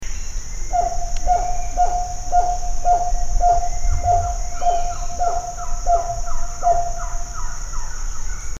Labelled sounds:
Sungrebe (Heliornis fulica)
- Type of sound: song
- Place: Rio Juinão, Fontanilhas, Juína, Mato Grosso, Brazil
- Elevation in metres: 260
- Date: 2012-01-16 08:00